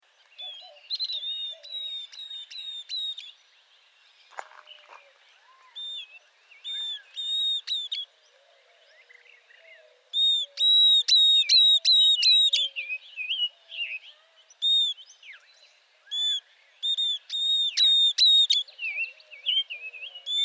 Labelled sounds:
Northern Beardless Tyrannulet (Camptostoma imberbe)
- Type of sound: dawn song
- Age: adult
- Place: Portal, Arizona, United States
- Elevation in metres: 1400
- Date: 2020-06-02 04:53
- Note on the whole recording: now perched on top of a leafless, 5 m dead Arizona Walnut, standing above the level of the mesquites; it had just started moving around, picking its perch, a minute or two ago; interval shortened at 8:09 to remove 3:40 dominated by N Cardinal and Summer Tanager; eventually it was attacked by an Ash-throated Flycatcher, but it hung in there for a short period, then, interval shortened at 8:45, switching to the upper of two utility wires 15 m above the ground, a totally exposed perch about 40 m from the original location, and continued to sing; intervals shortened at 2:03 by 12 seconds and 5:29 by 14 seconds to remove partial annotations